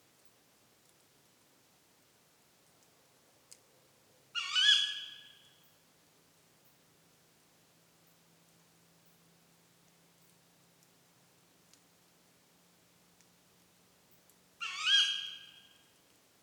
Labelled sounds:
Tawny Owl (Strix aluco)
- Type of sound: call